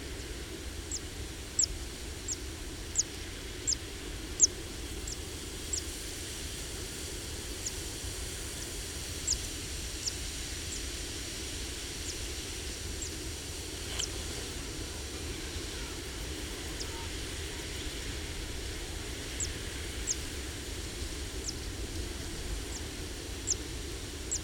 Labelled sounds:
Zitting Cisticola (Cisticola juncidis)
- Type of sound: song